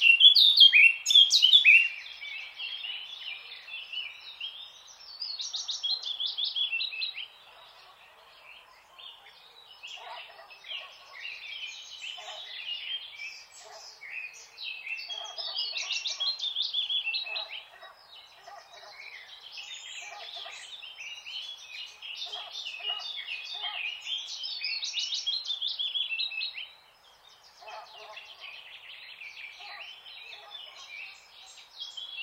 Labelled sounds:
Eurasian Blackcap (Sylvia atricapilla)
- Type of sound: song